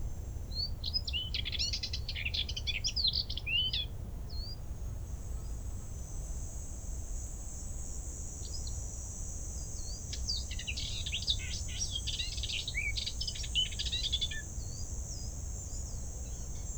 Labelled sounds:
Eastern Subalpine Warbler (Curruca cantillans)